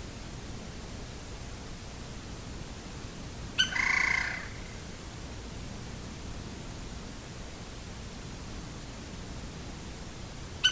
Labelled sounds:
Lineated Woodpecker (Dryocopus lineatus)